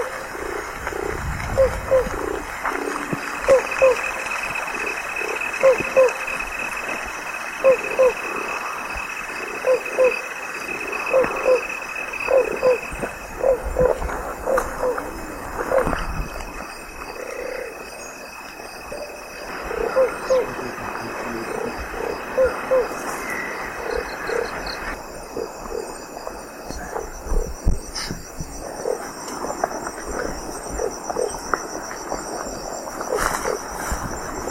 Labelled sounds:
Tanimbar Boobook (Ninox forbesi)